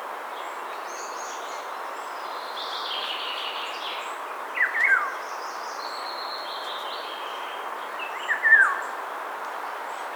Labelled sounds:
Eurasian Golden Oriole (Oriolus oriolus)